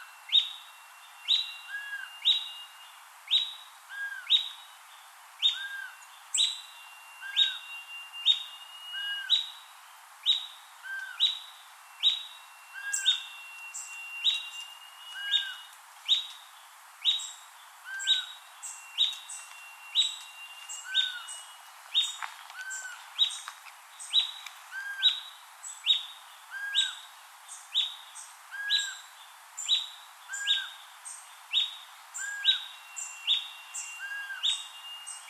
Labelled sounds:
Olivaceous Woodcreeper (Sittasomus griseicapillus)
- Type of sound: call